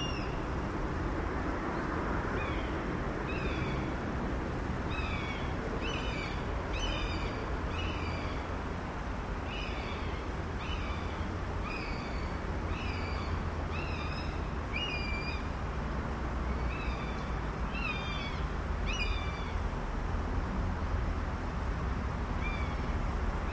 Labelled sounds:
Northern Goshawk (Accipiter gentilis)
- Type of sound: flight call